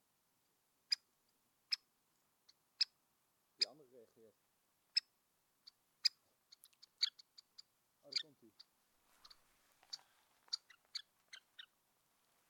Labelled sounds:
Red-necked Phalarope (Phalaropus lobatus)
- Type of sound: alarm call, call
- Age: juvenile
- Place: West-Terschelling, Terschelling, Friesland, Netherlands
- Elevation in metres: 0
- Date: 2022-08-21 17:00
- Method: in the hand